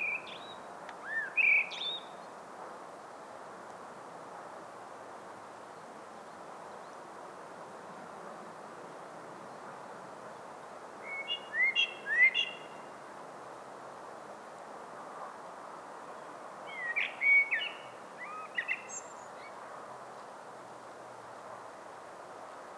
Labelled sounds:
Common Blackbird (Turdus merula)